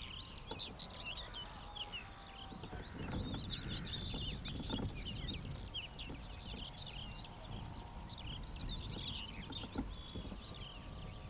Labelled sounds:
Ortolan Bunting (Emberiza hortulana)
- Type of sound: song